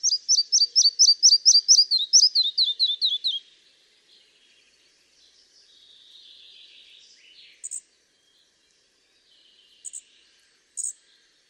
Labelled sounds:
Red-breasted Flycatcher (Ficedula parva)
- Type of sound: song